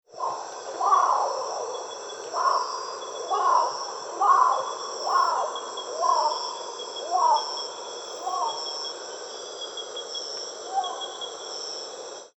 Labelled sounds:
Great Potoo (Nyctibius grandis)